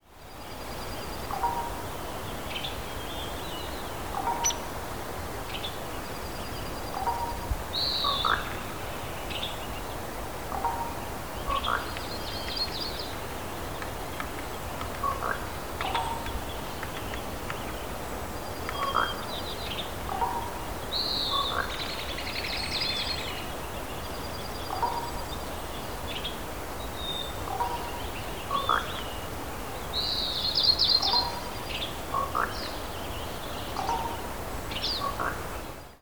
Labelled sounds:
Northern Raven (Corvus corax)
- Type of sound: song
- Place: Trujillo Meadows CG, Conejos County, Colorado, United States
- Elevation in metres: 3100
- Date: 2016-06-12 05:46